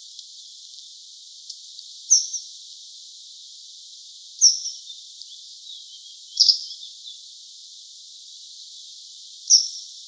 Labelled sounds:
White Wagtail (Motacilla alba)
- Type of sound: call